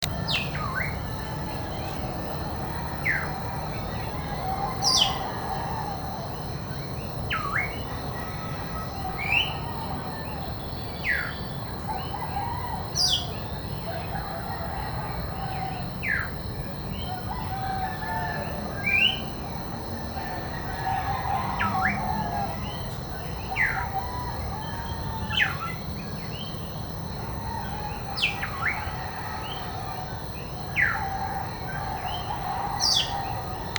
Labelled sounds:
Pearly-eyed Thrasher (Margarops fuscatus)
- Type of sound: song
- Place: Cambalache State Forest, Puerto Rico
- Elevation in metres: 100
- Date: 2017-02-22 06:30